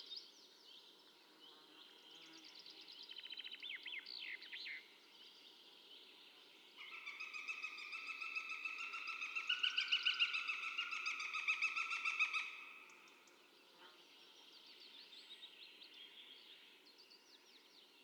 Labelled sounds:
Northern Goshawk (Accipiter gentilis)
- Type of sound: call